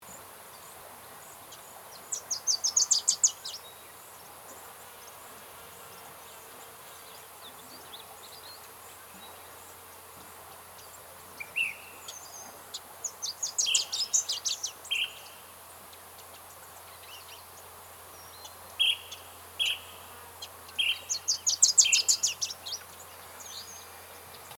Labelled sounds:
Wilson's Warbler (Cardellina pusilla)
- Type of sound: song
- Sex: male
- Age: adult
- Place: Palo Verde Ecological Reserve, Blythe, Riverside County, California, United States
- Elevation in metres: 90
- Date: 2023-04-24 07:00
- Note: About 5m away in mesquite woodland